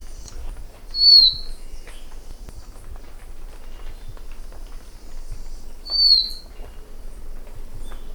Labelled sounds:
Peruvian Antpitta (Grallaricula peruviana)
- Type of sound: song
- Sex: male
- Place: Cabañas San Isidro, Cosanga, Napo, Ecuador
- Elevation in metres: 2100
- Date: 2014-02-12 18:30
- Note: Male at dusk along Cock-of-Rock-trail in primary forest